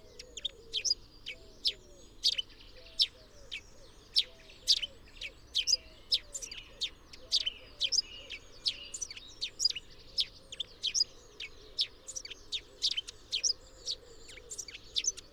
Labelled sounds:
Eurasian Tree Sparrow (Passer montanus)